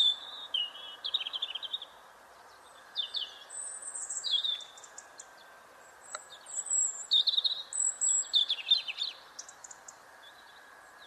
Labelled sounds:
European Robin (Erithacus rubecula)